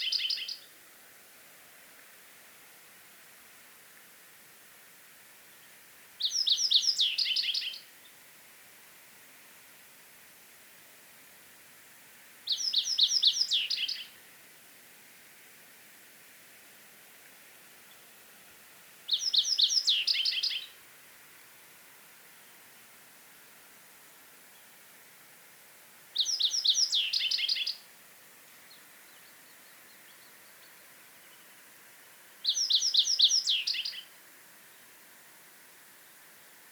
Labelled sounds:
Yellow-eyed Junco (Junco phaeonotus)